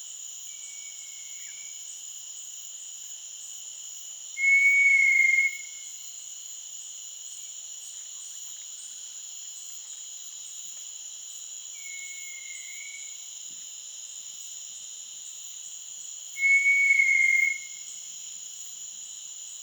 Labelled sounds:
Little Tinamou (Crypturellus soui)
- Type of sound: song